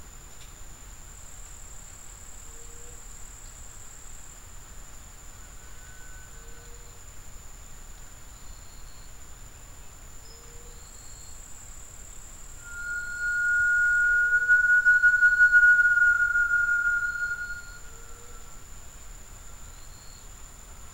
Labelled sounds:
Brazilian Tinamou (Crypturellus strigulosus)
- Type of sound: song